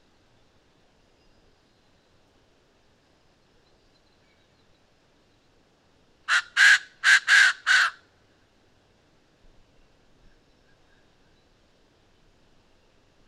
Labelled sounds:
Koklass Pheasant (Pucrasia macrolopha)
- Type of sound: song